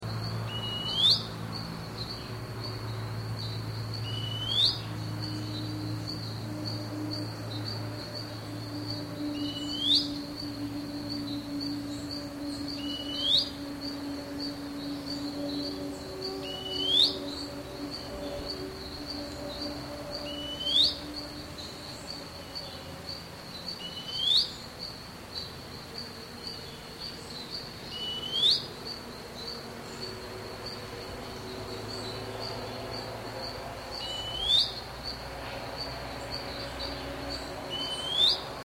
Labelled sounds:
Loja Tyrannulet (Zimmerius flavidifrons)
- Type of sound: call, song
- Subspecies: flavidifrons
- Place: Buenaventura Reserve, El Oro, Ecuador
- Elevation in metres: 965
- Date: 2006-01-05 10:10
- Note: In response to playback. Along the lower Tapaculo Trail